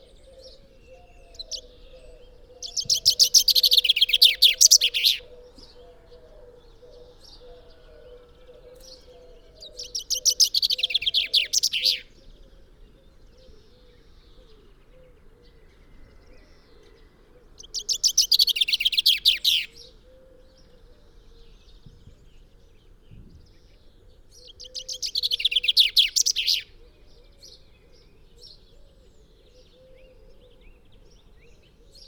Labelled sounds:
Common Chaffinch (Fringilla coelebs)
- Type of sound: song
- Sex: male
- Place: Ryedale District (near Helperthorpe), North Yorkshire, England, United Kingdom
- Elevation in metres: 80
- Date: 2012-03-01 07:05
- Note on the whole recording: Chaffinch soundscape ... unfiltered ... parabolic ... chaffinch in the foreground ... which goes to the background ... replaced by a tree sparrow